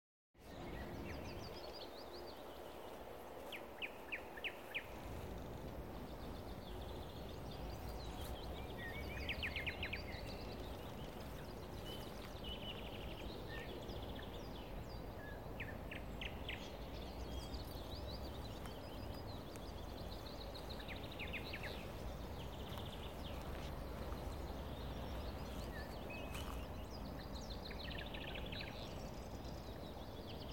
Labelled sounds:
Thrush Nightingale (Luscinia luscinia)
- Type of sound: song
- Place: Hå, Rogaland, Norway
- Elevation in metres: 20
- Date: 2017-05-23 10:00
- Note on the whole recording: Same bird as posted earlier today